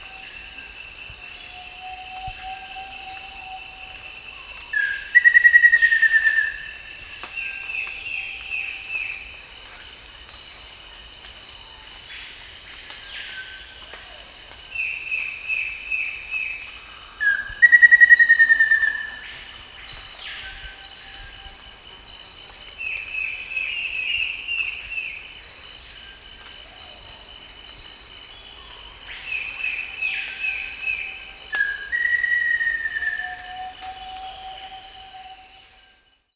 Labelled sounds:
Black-faced Antthrush (Formicarius analis)
- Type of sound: song